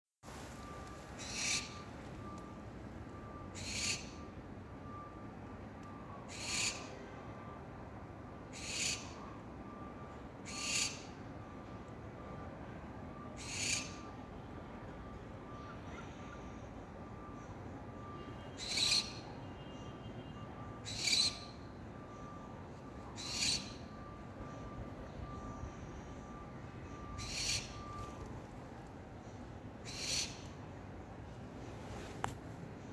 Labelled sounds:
American Barn Owl (Tyto furcata)
- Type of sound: call
- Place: Bogotá, Bogotá, Colombia
- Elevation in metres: 2578
- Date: 2020-03-06 18:54